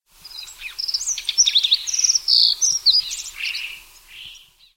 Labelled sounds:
Radde's Accentor (Prunella ocularis)
- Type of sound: song
- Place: Demirkazık, Çamardı, Nigde, Turkey
- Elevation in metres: 1400
- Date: 2007-05-23 07:00